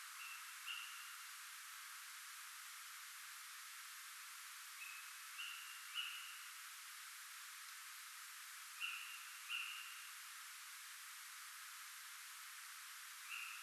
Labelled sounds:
Northern Goshawk (Accipiter gentilis)
- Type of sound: call